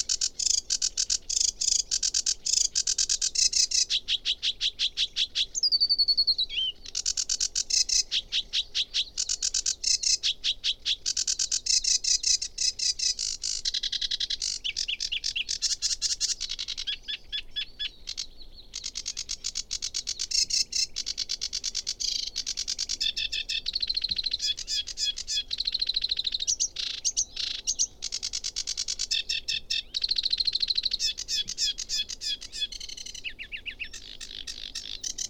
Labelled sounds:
Sedge Warbler (Acrocephalus schoenobaenus)
- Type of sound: song